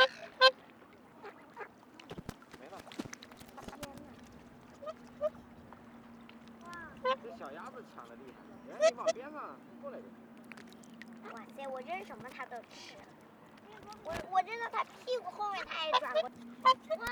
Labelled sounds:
Whooper Swan (Cygnus cygnus)
- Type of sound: call